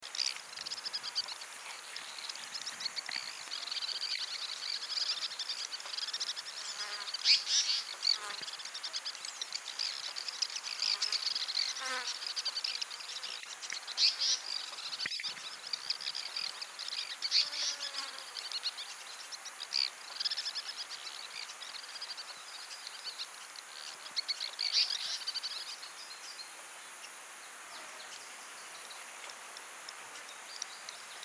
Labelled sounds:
Scarce Swift (Schoutedenapus myoptilus)
- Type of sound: flight call
- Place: Arusha National Park, Small Momela Lake, Arumeru, Arusha Region, Tanzania
- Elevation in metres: 1400
- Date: 2017-11-10 10:15